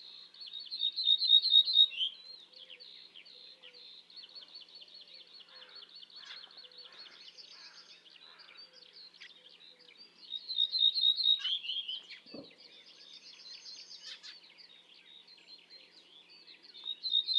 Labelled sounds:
Ortolan Bunting (Emberiza hortulana)
- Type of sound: song